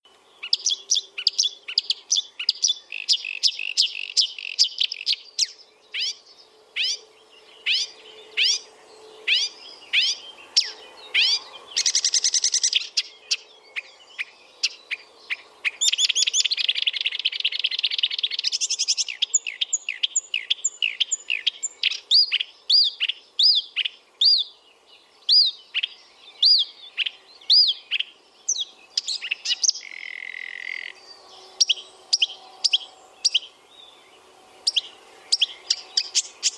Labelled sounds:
Marsh Warbler (Acrocephalus palustris)
- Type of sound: song
- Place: Vrouwenpolder, Veere, Zeeland, Netherlands
- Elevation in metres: 0
- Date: 2022-05-31 09:30